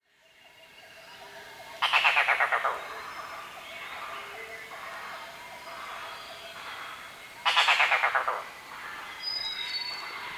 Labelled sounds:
Red-bearded Bee-eater (Nyctyornis amictus)
- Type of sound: song
- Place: Tham Jia Substation, Khlong Saeng Wildlife Sanctuary, Suratthani Province, Thailand
- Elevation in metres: 140
- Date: 2016-04-01 06:40
- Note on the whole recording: Multi-species mobbing response used as playback after point count